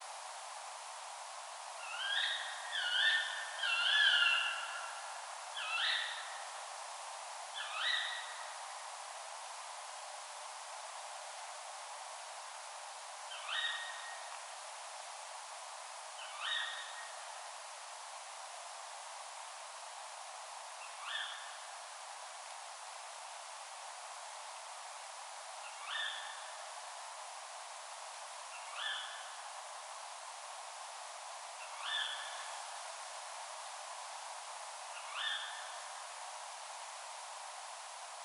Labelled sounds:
Tawny Owl (Strix aluco)
- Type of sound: call
- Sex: female
- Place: Siebentischwald, Augsburg, Bavarian Swabia, Bavaria, Germany
- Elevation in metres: 500
- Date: 2014-09-11 03:30